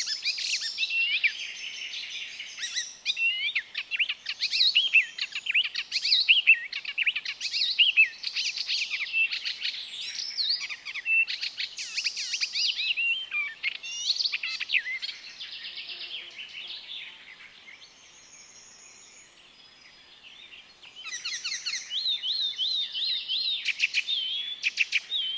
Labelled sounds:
Icterine Warbler (Hippolais icterina)
- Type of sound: song